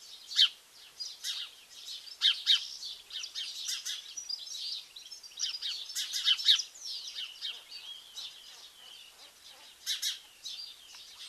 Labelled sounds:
House Sparrow (Passer domesticus)